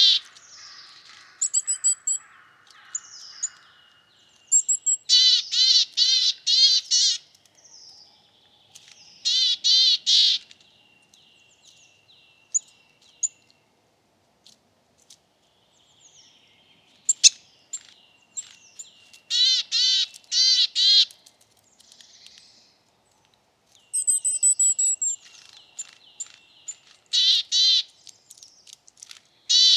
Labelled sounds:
Willow Tit (Poecile montanus)